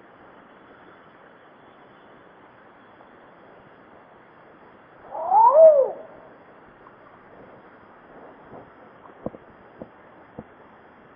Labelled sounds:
Long-tailed Potoo (Nyctibius aethereus)
- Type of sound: song